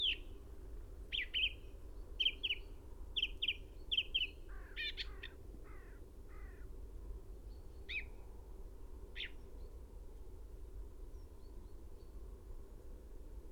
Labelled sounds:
Song Thrush (Turdus philomelos)
- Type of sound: song
- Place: Ryedale District (near West Lutton), North Yorkshire, England, United Kingdom
- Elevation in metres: 100
- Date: 2018-02-06 08:15